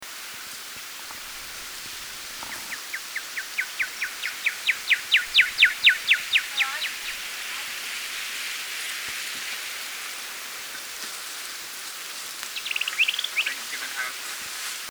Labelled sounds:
Gilbert's Whistler (Pachycephala inornata)
- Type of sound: call
- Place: Gluepot nr Taylorville Station, South Australia, Australia
- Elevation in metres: 70
- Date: 2015-10-22 10:27